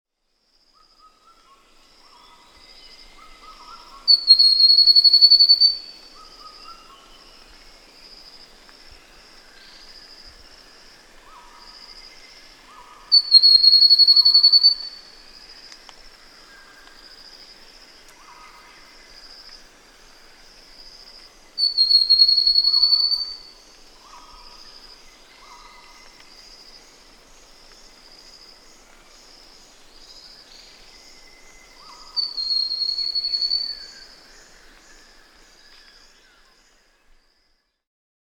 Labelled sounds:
Grey-throated Babbler (Stachyris nigriceps)
- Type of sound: song
- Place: Mang Den, Vietnam
- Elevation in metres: 1250